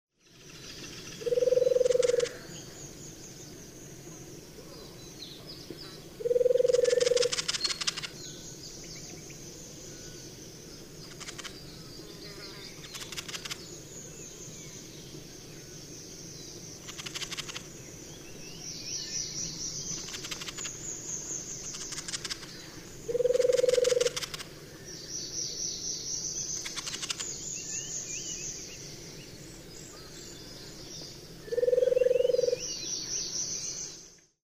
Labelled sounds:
Madagascar Hoopoe (Upupa marginata)
- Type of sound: call, song
- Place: Ifaty spiny forest, Toliara, Madagascar
- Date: 2012-10-17 08:00